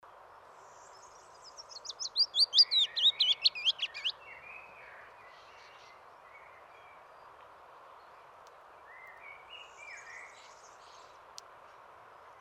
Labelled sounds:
Willow Warbler (Phylloscopus trochilus)
- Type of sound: song
- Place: Plans de la Vinya nova, Collbató, Catalunya, Spain
- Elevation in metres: 440
- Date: 2018-04-28 11:45
- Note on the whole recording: migrant bird